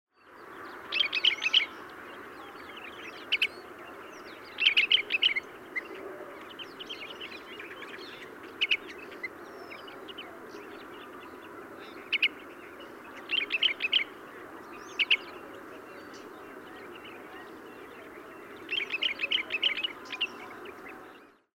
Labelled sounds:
White-eared Bulbul (Pycnonotus leucotis)
- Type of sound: song
- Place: Keoladeo National Park, Bharatpur, Rajasthan, India
- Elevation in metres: 170
- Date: 2019-02-19 07:45